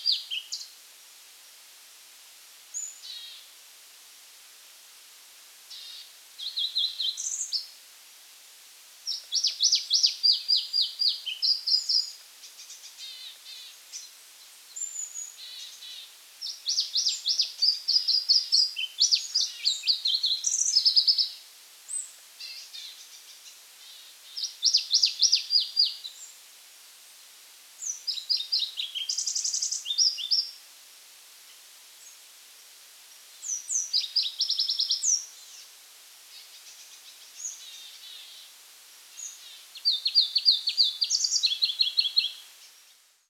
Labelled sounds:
Pallas's Leaf Warbler (Phylloscopus proregulus)
- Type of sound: song